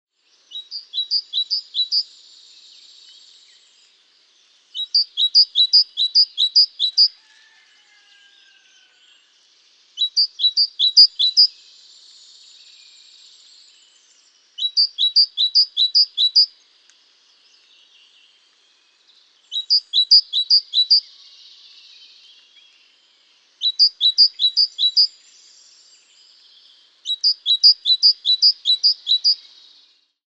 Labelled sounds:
Great Tit (Parus major)
- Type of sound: song
- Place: Salir do Porto, Caldas da Rainha, Leiria, Portugal
- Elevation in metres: 80
- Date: 2018-05-08 05:45